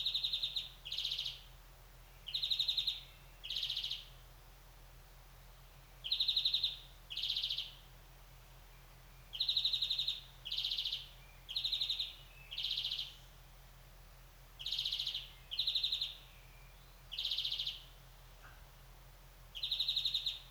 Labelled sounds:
European Greenfinch (Chloris chloris)
- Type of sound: song